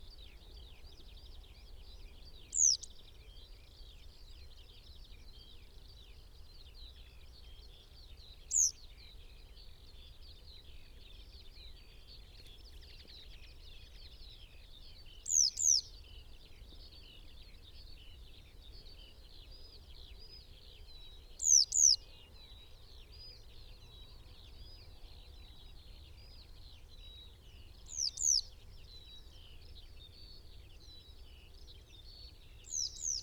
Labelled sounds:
Western Yellow Wagtail (Motacilla flava)
- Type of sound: call, flight call
- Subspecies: flavissima
- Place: Ryedale District (near West Lutton), North Yorkshire, England, United Kingdom
- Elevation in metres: 120
- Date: 2021-05-28 06:59